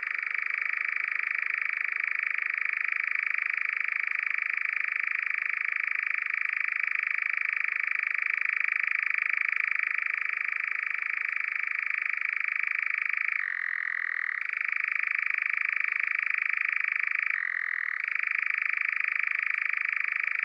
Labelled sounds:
European Nightjar (Caprimulgus europaeus)
- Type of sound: song